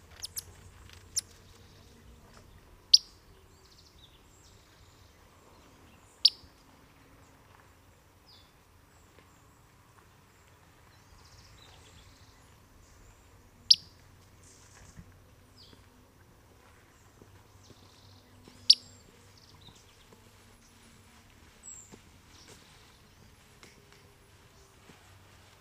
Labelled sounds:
Snowy-throated Kingbird (Tyrannus niveigularis)
- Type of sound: call